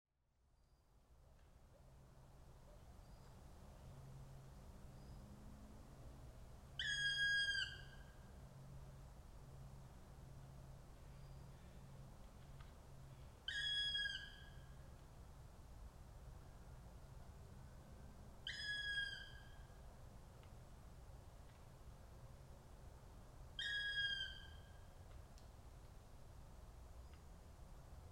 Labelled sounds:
Black Woodpecker (Dryocopus martius)
- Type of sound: call, flight call
- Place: Montegrino Valtravaglia, Provincia di Varese, Lombardia, Italy
- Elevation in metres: 700
- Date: 2015-09-22 16:30
- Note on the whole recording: Bird feeding on a dead tree and intermittently responding to the call of another very distant bird; at the end of the recording it takes off and delivers flight calls